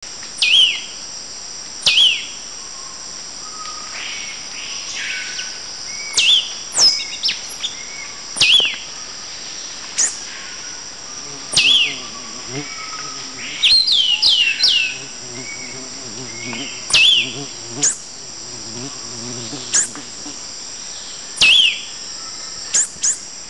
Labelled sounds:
White-winged Shrike-Tanager (Lanio versicolor)
- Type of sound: call
- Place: Chullajchaqui logging camp - near Tahuamanu (Madre de Dios), Peru
- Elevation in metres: 375
- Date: 2008-07-16 10:00